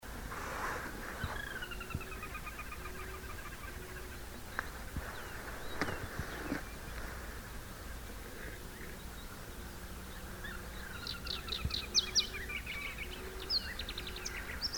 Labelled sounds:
Sora (Porzana carolina)
- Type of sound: song
- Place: Tota, Boyacá, Colombia
- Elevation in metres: 3100
- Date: 2016-11-08 06:40